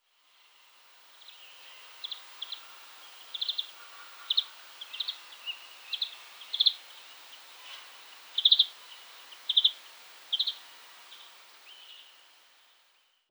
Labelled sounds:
European Greenfinch (Chloris chloris)
- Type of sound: flight call
- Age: adult
- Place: Ida Gerhard, Netherlands
- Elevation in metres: 10
- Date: 2023-03-01 07:10